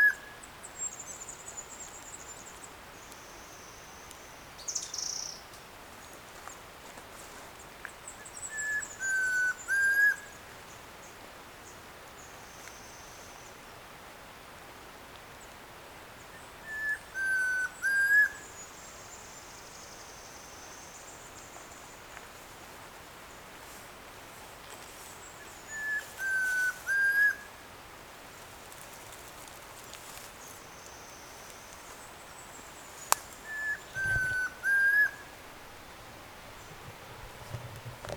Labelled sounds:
Chestnut-crowned Antpitta (Grallaria ruficapilla)
- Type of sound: song